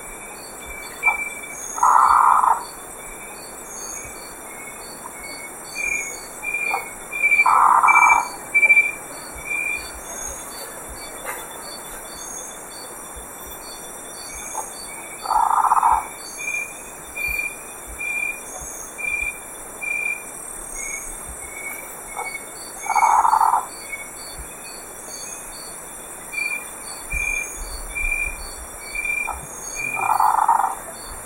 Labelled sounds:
Palawan Scops Owl (Otus fuliginosus)
- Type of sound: call
- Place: Sabang, Palawan, Philippines
- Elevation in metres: 110
- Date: 2015-01-28 05:00